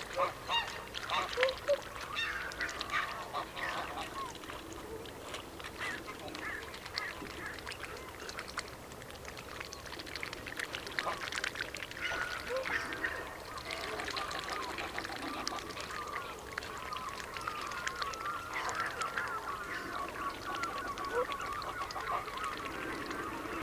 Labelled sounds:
Tundra Swan (Cygnus columbianus)
- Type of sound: call